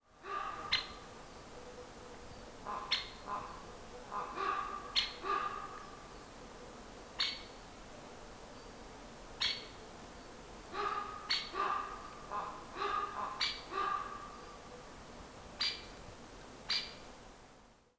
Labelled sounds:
Great Spotted Woodpecker (Dendrocopos major)
- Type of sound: call
- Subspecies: hispanus
- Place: Sendero Schmid, Segovia, Castilla y León, Spain
- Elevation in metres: 1800
- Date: 2017-07-14 21:25